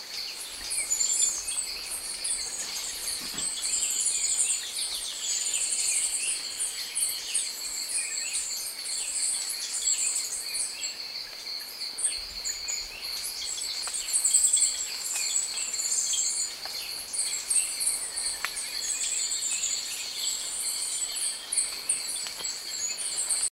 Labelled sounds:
Forest Fody (Foudia omissa)